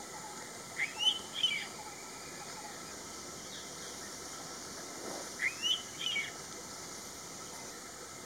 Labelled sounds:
Indian Pitta (Pitta brachyura)
- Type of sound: song
- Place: North Goa (near Usgao-Ganjem VP), Goa, India
- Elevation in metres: 220
- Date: 2022-03-19 06:00